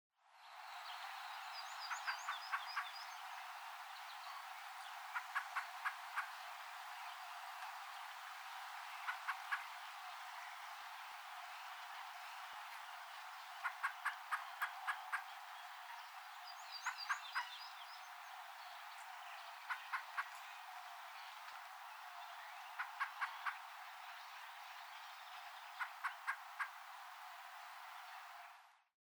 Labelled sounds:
Clay-colored Thrush (Turdus grayi)
- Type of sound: call
- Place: park by library, Zapata, Texas, United States
- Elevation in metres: 110
- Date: 2012-04-10 15:13
- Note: White-collared Seedeater sang faintly in background